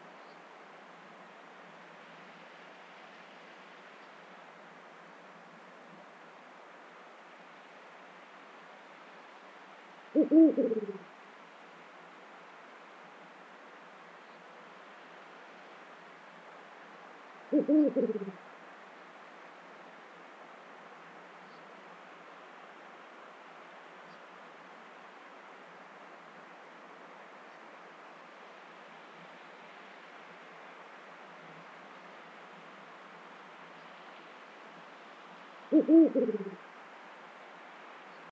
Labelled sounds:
Lesser Horned Owl (Bubo magellanicus)